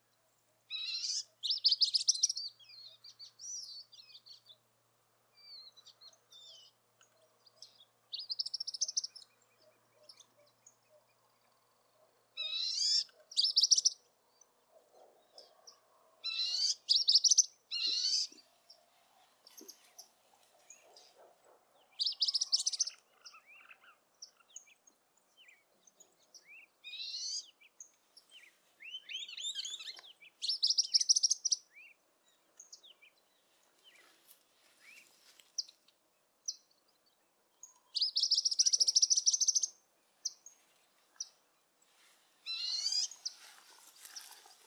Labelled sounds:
Masked Gnatcatcher (Polioptila dumicola)
- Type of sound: song
- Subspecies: dumicola
- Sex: male
- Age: adult
- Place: Barra do Quaraí, Rio Grande do Sul, Brazil
- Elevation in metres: 50
- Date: 2023-07-27